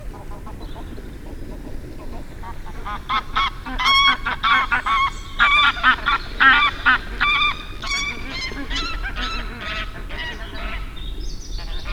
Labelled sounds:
Greylag Goose (Anser anser)
- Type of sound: call
- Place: Dervaig, Argyll and Bute, United Kingdom
- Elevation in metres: 0
- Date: 2013-04-17 06:30
- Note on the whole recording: Greylag goose calls ... not filtered ... parabolic ... time edited from longer recording